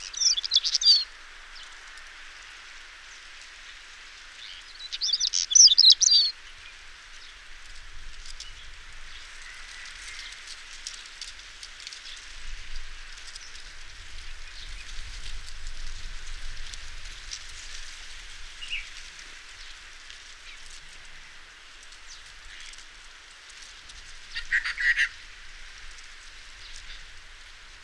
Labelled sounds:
Siberian Stonechat (Saxicola maurus)
- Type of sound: song